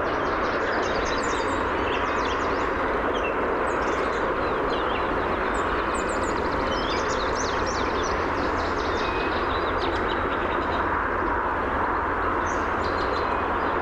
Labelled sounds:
Blue-winged Warbler (Vermivora cyanoptera)
- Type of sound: song